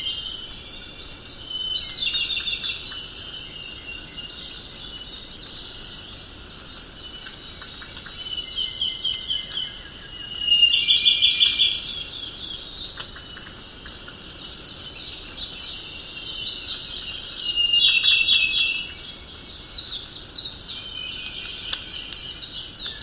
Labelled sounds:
Ryukyu Robin (Larvivora komadori)